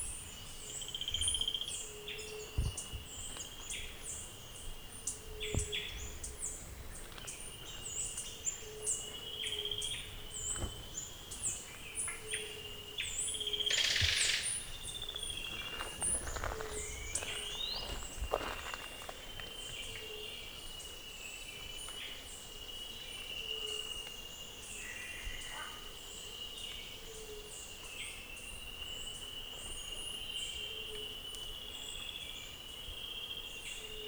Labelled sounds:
Sierra Nevada Brushfinch (Arremon basilicus)
- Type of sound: song